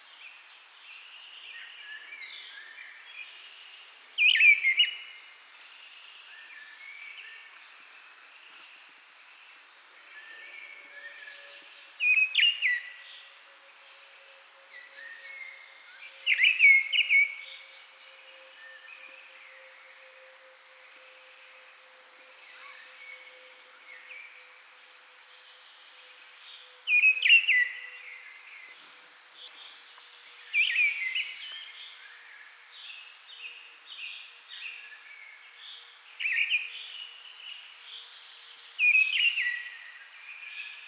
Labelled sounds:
Mistle Thrush (Turdus viscivorus)
- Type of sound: song